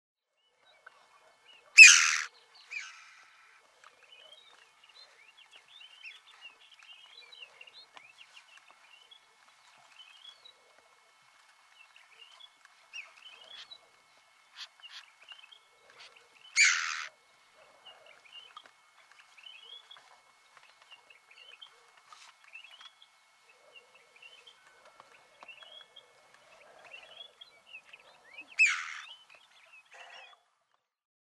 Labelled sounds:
Ground Woodpecker (Geocolaptes olivaceus)
- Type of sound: call
- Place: Sani Pass road, Lesotho
- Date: 2014-10-28 13:00